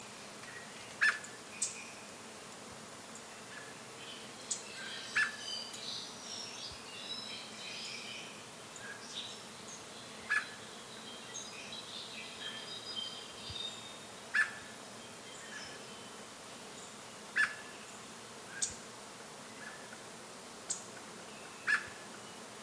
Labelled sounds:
White-throated Thrush (Turdus assimilis)
- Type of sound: call
- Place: Cerro de San Juan, Nayarit 1000 -, Mexico
- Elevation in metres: 1500
- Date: 2002-03-30 09:00